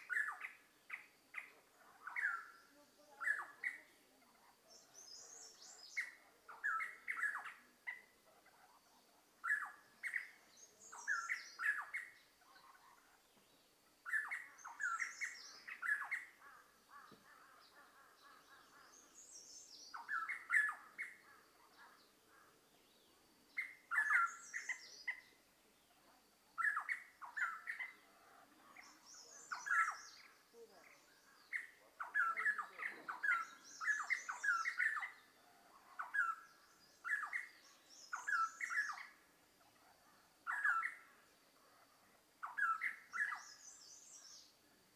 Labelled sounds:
Rusty-cheeked Scimitar Babbler (Erythrogenys erythrogenys)
- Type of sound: call